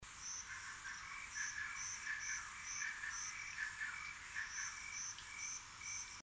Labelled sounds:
Ahanta Spurfowl (Pternistis ahantensis)
- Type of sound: song
- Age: adult
- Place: Coagri, Quinhámel, Biombo, Guinea-Bissau
- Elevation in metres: 10
- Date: 2020-02-23 05:30
- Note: Heard still night, far away in the distance. Editing: High-pass filter, some amplification. Equipment: Olympus LS-12 digital recorder with an internal microphone